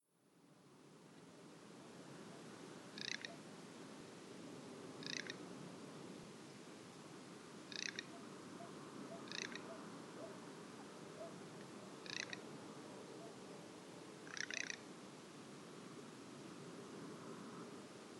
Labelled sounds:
Garganey (Spatula querquedula)
- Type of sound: nocturnal flight call
- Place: Tacumshane, Wexford, County Wexford, Ireland
- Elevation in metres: 0
- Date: 2022-03-24 02:00